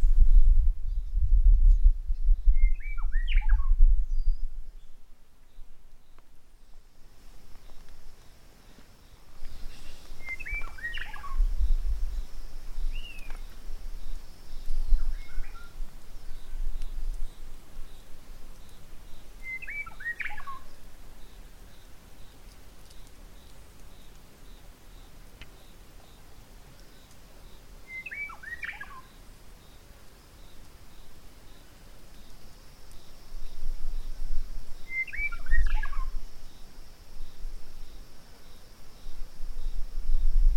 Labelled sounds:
Whiskered Wren (Pheugopedius mystacalis)
- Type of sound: call